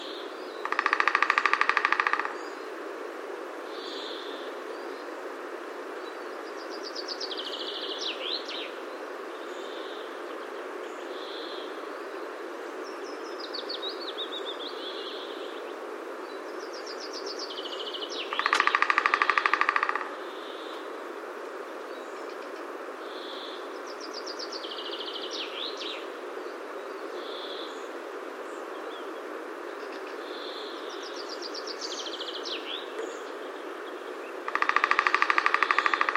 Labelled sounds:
Eurasian Three-toed Woodpecker (Picoides tridactylus)
- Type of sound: drumming
- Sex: male
- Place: Målselv, Troms, Norway
- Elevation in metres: 170
- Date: 2008-05-09 09:00